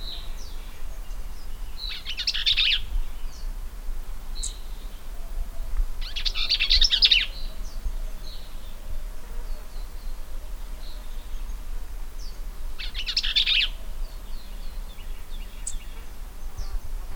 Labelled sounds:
Bell's Vireo (Vireo bellii)
- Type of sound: song